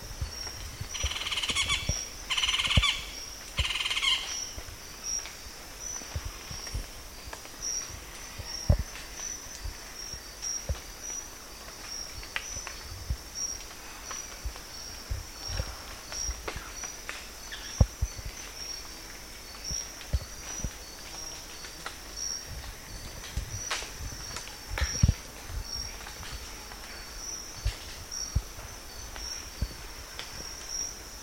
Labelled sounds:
Yellow-tufted Woodpecker (Melanerpes cruentatus)
- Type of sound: song
- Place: Colniza, Mato Grosso, Brazil
- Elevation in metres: 110
- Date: 2016-06-29 07:30